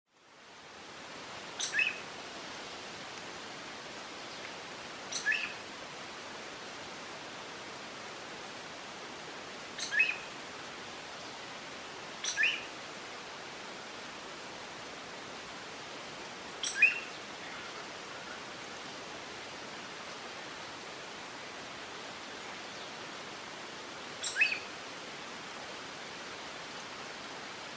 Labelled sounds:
Groove-billed Ani (Crotophaga sulcirostris)
- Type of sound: call
- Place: Reserva Natural La Ceiba (Zapotillo - Loja) Cabeza de Toro, Ecuador
- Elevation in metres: 460
- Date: 2015-07-16 08:30